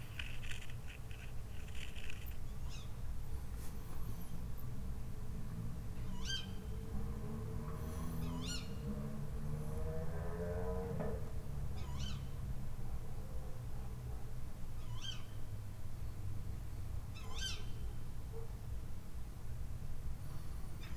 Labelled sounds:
Tawny Owl (Strix aluco)